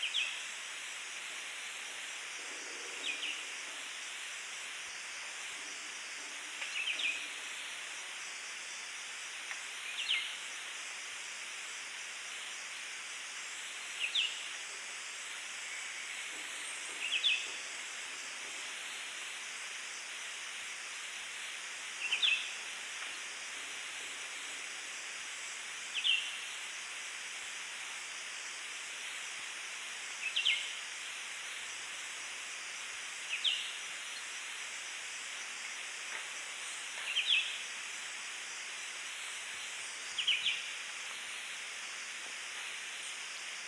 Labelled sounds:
Chivi Vireo (Vireo chivi)
- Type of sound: song